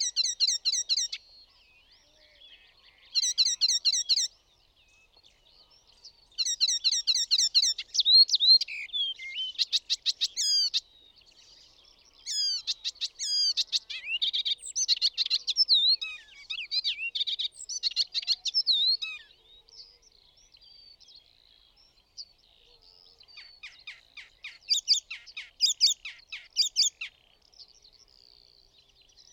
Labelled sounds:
Icterine Warbler (Hippolais icterina)
- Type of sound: song